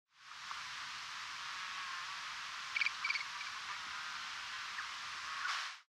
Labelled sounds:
Salinas Monjita (Neoxolmis salinarum)
- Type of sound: flight noise
- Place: San Jose de las Salinas, Córdoba, Argentina
- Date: 2013-10-25 07:00